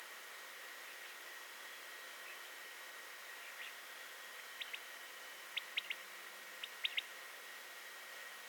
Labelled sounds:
Common Quail (Coturnix coturnix)
- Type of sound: nocturnal flight call
- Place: Plaça Vila VNG - Catalunya, Spain
- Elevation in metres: 20
- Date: 2022-07-08 04:10
- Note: NocMig in the Catalan Coast. First recording from more than 1000 nights